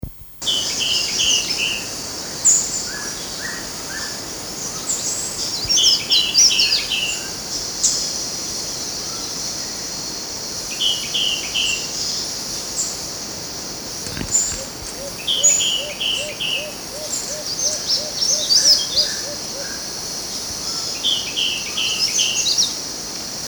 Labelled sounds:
Solomons Robin (Petroica polymorpha)
- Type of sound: song
- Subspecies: polymorpha
- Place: Hauta, Makira, Solomon Islands
- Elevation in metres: 500
- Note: co-ordinates from google earth but should be close